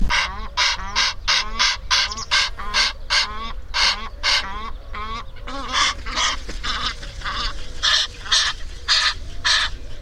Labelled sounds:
Egyptian Goose (Alopochen aegyptiaca)
- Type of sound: alarm call
- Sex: female, male
- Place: Haut de Saulcy, Lemud, Moselle, Grand Est, France
- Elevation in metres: 220
- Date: 2020-04-11 18:00